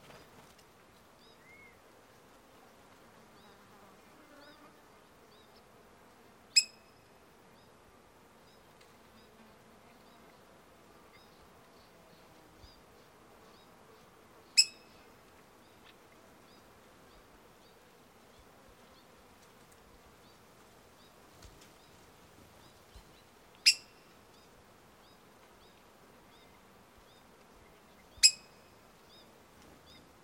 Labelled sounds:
Golden Grosbeak (Pheucticus chrysogaster)
- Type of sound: call